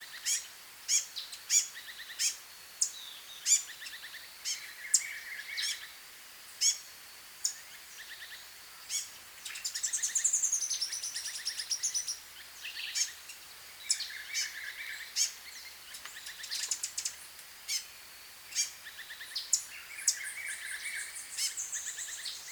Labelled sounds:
Rufous-headed Tanager (Hemithraupis ruficapilla)
- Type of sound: call, song
- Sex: male
- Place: Doutor Pedrinho, Santa Catarina, Brazil
- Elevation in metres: 500
- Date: 2015-10-19 13:38